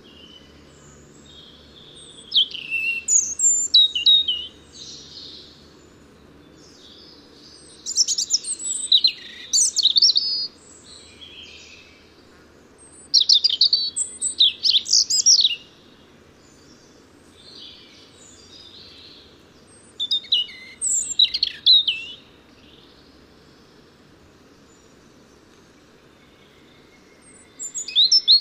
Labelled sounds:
European Robin (Erithacus rubecula)
- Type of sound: song